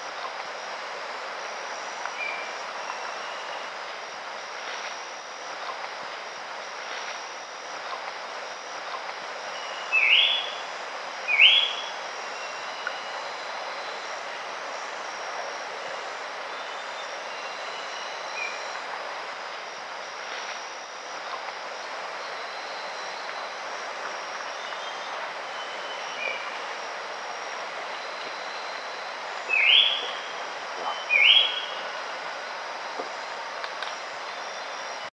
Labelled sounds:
Green-backed Robin (Pachycephalopsis hattamensis)
- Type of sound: call